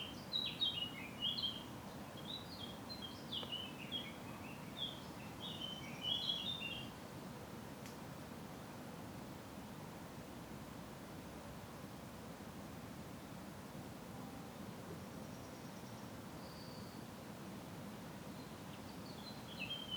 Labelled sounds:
Yellowhammer (Emberiza citrinella)